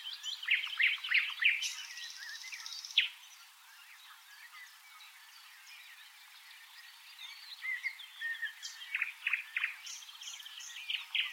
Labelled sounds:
Thrush Nightingale (Luscinia luscinia)
- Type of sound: song